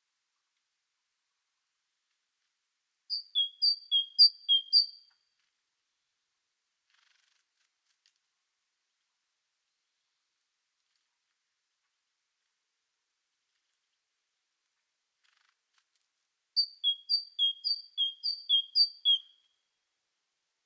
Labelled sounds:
Great Tit (Parus major)
- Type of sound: song